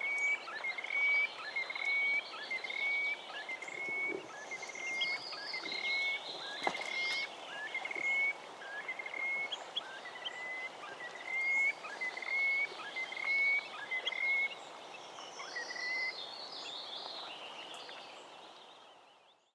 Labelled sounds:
Terek Sandpiper (Xenus cinereus)
- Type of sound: song